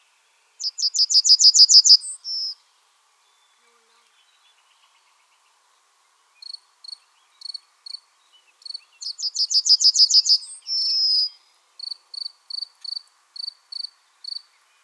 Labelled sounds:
Yellowhammer (Emberiza citrinella)
- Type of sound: song
- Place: Villiers-en-Bois, Deux-Sèvres, Nouvelle-Aquitaine, France
- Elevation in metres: 90
- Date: 2019-05-05 09:00